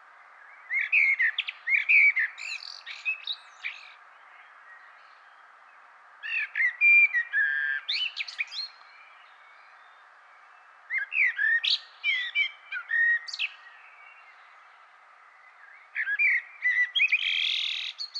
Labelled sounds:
Common Blackbird (Turdus merula)
- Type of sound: song